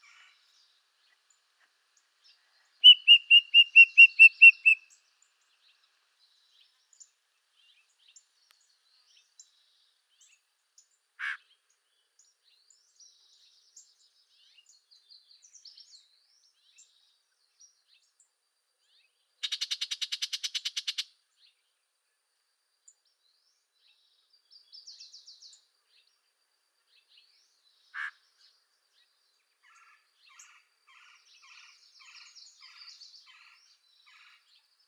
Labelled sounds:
Yellow-breasted Chat (Icteria virens)
- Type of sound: song